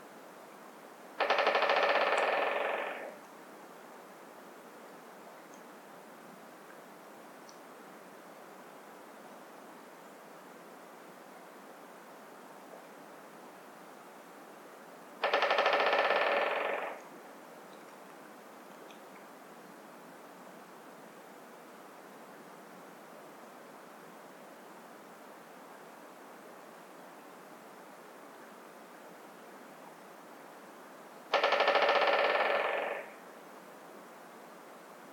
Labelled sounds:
White-backed Woodpecker (Dendrocopos leucotos)
- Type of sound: drumming
- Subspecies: leucotos
- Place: Bieszczady Mountains, Poland
- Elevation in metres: 700
- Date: 2020-03-10 14:15
- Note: drumming on 0:01, 0:15, 0:31